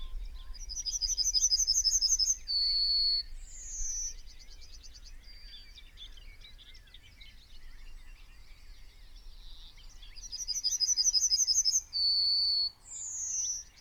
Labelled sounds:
Yellowhammer (Emberiza citrinella)
- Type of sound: song